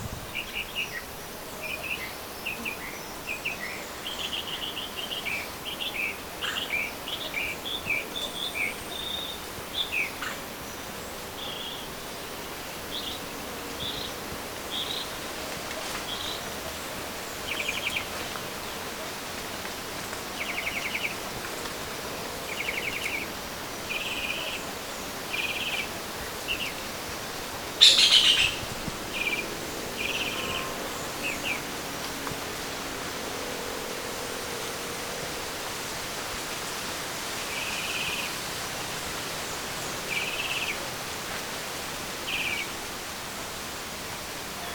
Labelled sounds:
Northern Mockingbird (Mimus polyglottos)
- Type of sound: call
- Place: Los Limones, Dominican Republic
- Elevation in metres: 280
- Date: 2014-09-28 17:00